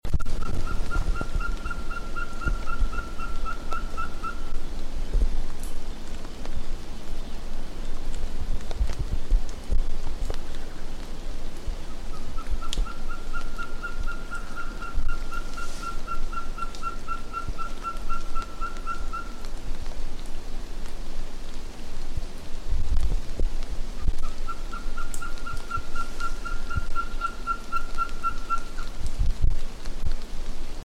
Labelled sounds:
Austral Pygmy Owl (Glaucidium nana)
- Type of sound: song
- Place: Puyehue NP, Los Lagos, Chile
- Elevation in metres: 200
- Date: 2004-12-04 13:00